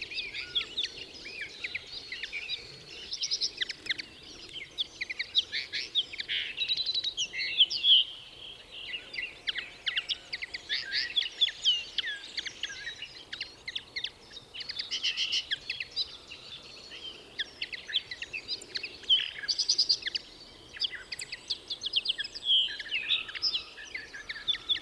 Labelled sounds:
Common Linnet (Linaria cannabina)